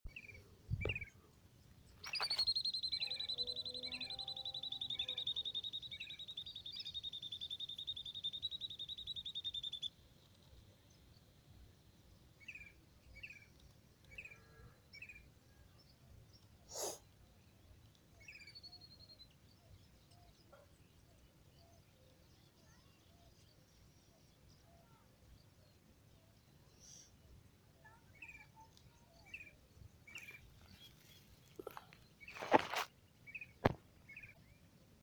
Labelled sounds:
Common Babbler (Argya caudata)
- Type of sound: alarm call
- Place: Barkhera, Jaipur, Rajasthan, India
- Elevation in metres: 6
- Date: 2018-09-07 09:48